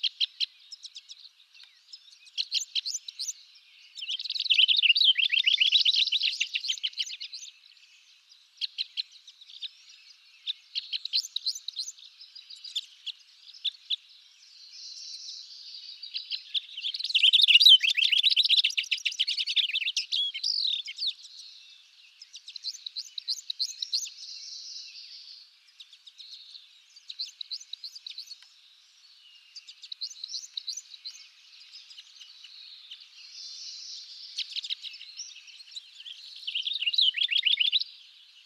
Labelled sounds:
Cassia Crossbill (Loxia sinesciuris)